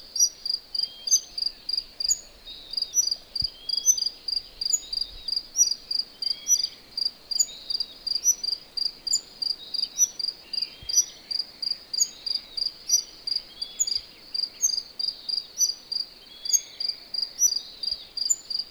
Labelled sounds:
Blue-throated Mountaingem (Lampornis clemenciae)
- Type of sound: song